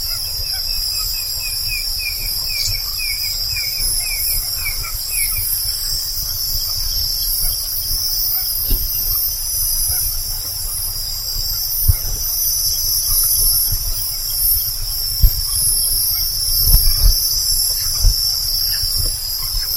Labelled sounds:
Bronze-winged Courser (Rhinoptilus chalcopterus)
- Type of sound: call